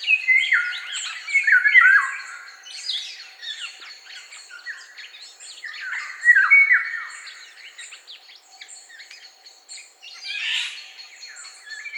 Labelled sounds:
Eurasian Golden Oriole (Oriolus oriolus)